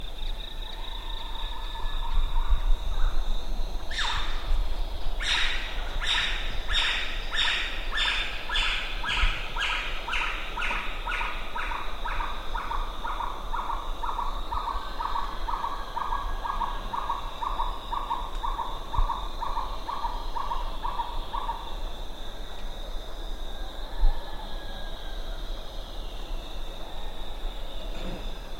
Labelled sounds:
Asian Barred Owlet (Glaucidium cuculoides)
- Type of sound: call
- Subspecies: austerum
- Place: Nameri National Park, Assam, India
- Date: 2011-03-16 04:30
- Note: Natural vocalization. At Nameri Eco-camp